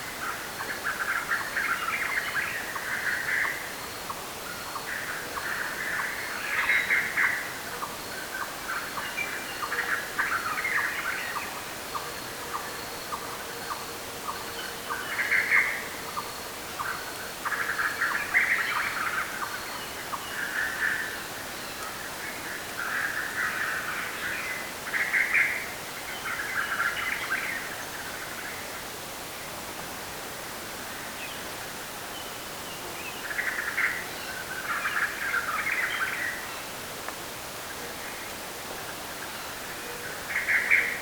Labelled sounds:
Little Greenbul (Eurillas virens)
- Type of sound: song
- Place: Suni camp, Chita Forest, southern Udzungwa Scarp, Tanzania
- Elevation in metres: 1502
- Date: 2019-07-14 17:38